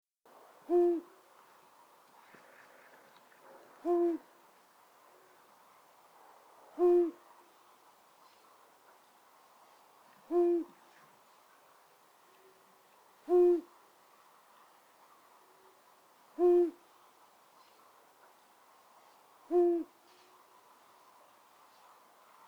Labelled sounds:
Long-eared Owl (Asio otus)
- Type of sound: call
- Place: Egelsee (near Hofstetten), Landsberg/Lech Oberbayern, Bayern, Germany
- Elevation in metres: 650
- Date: 2016-03-31 21:50
- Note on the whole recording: at the shore of a little pond a Long-eared Owl called (about fourteen days long) after dusk and before dawn, hided in the treetops of big coniferes. In this recording a second Owl answers from the background (at the beginning)